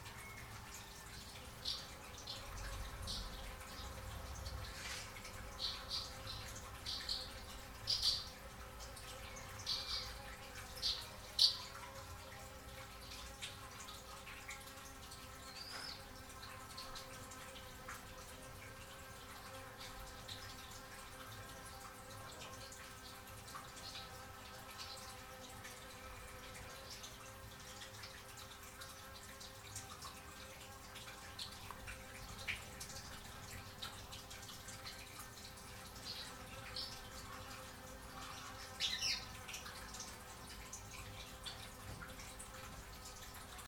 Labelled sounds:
Eurasian Crag Martin (Ptyonoprogne rupestris)